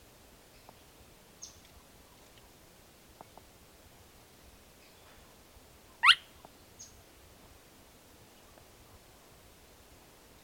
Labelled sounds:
Blackish Tapaculo (Scytalopus latrans)
- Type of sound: call